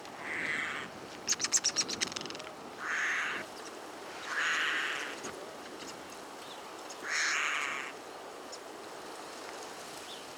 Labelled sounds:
Eurasian Hoopoe (Upupa epops)
- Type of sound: alarm call
- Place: Arrondissement d'Arles (near Arles), Bouches-du-Rhone, Provence-Alpes-Côte d'Azur, France
- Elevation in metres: 0
- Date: 2023-04-10 08:30